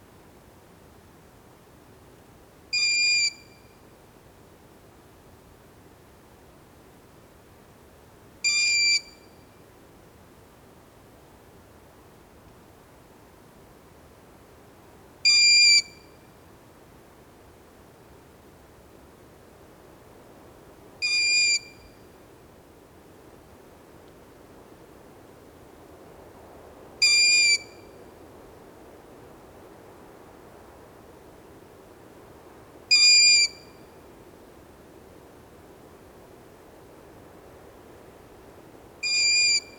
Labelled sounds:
Long-eared Owl (Asio otus)
- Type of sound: begging call